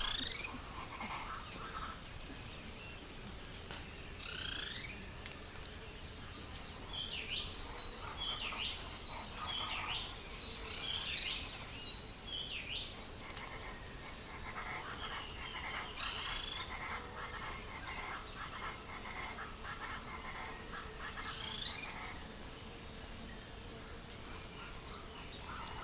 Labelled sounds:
Black-tailed Myiobius (Myiobius atricaudus)